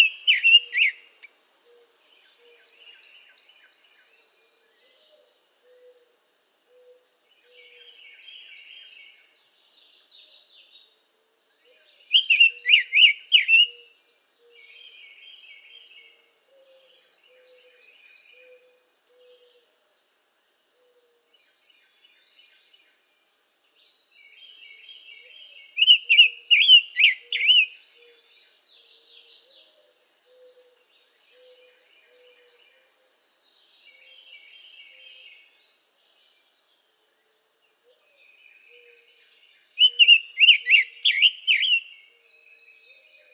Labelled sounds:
Summer Tanager (Piranga rubra)
- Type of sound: subsong